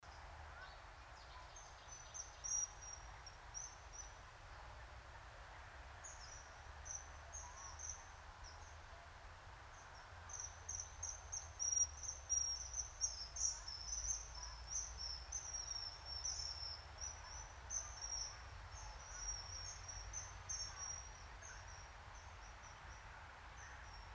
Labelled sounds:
Common Kingfisher (Alcedo atthis)
- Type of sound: call, flight call
- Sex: female, male
- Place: Córdoba, Córdoba, Andalucía, Spain
- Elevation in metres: 90
- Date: 2018-01-01